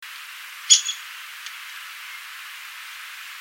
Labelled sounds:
Downy Woodpecker (Dryobates pubescens)
- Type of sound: call
- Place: 2310 North Wygant Street, North Portland, Multnomah County, Oregon, United States
- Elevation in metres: 60
- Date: 2019-03-13 13:16